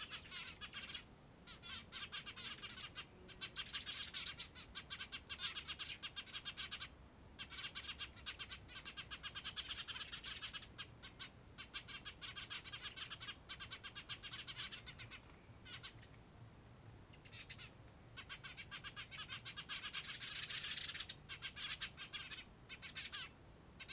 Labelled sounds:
Eurasian Tree Sparrow (Passer montanus)